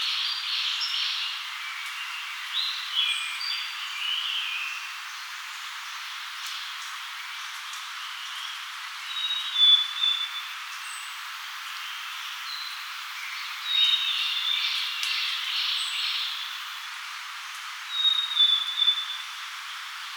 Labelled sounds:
Swynnerton's Robin (Swynnertonia swynnertoni)